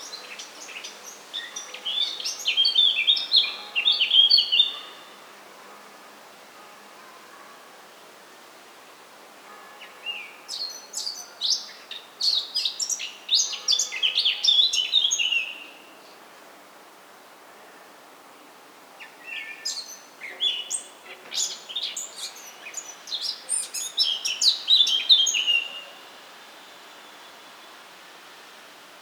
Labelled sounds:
Eurasian Blackcap (Sylvia atricapilla)
- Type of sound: song